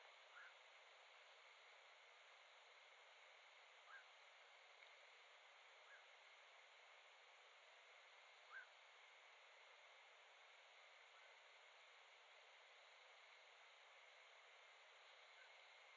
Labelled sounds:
Black-crowned Night Heron (Nycticorax nycticorax)
- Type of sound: call
- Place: Laval-Roquecezière, Aveyron, Occitanie, France
- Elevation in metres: 850
- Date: 2013-08-29 21:20